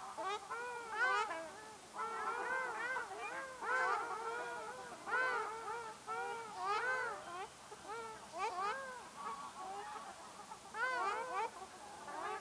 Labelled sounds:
Ruddy Shelduck (Tadorna ferruginea)
- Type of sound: call